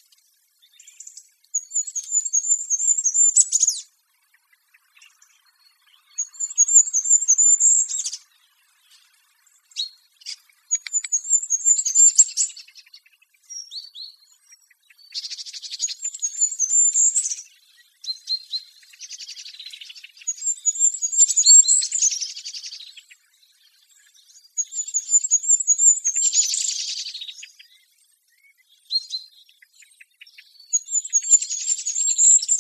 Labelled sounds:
Goldcrest (Regulus regulus)
- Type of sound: song